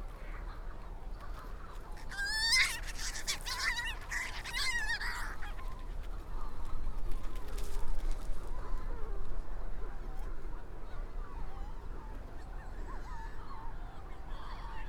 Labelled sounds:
Manx Shearwater (Puffinus puffinus)
- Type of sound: call